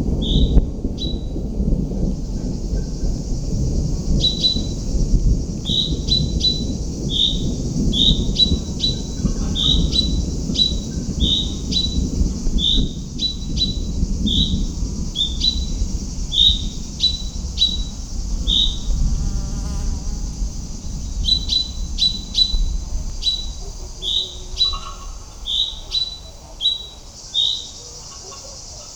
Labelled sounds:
Common Chaffinch (Fringilla coelebs)
- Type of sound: call